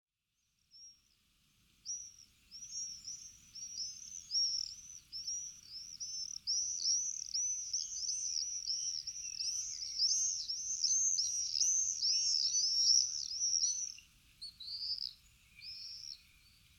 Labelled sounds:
Common Swift (Apus apus)
- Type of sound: duet, flight call
- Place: Arrondissement d'Orléans (near Chécy), Loiret, Centre-Val de Loire, France
- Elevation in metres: 110
- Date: 2023-06-26 07:00